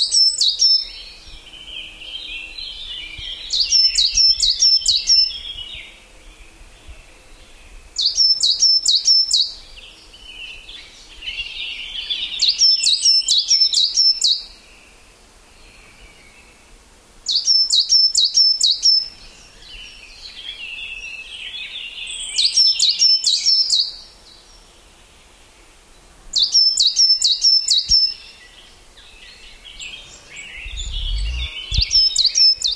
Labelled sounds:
Coal Tit (Periparus ater)